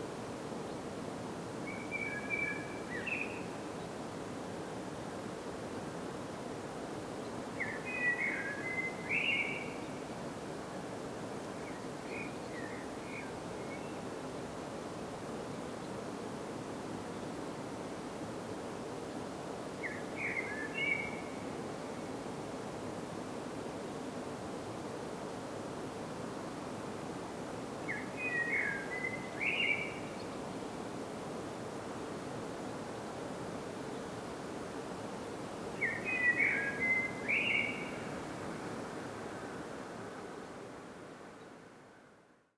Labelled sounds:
Common Blackbird (Turdus merula)
- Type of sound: song